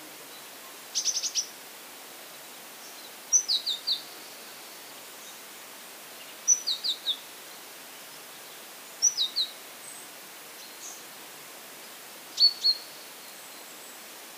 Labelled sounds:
Great Tit (Parus major)
- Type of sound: call
- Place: Escalhão, Figueira de Castelo Rodrigo, Guarda, Portugal
- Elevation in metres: 140
- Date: 2020-09-22 20:00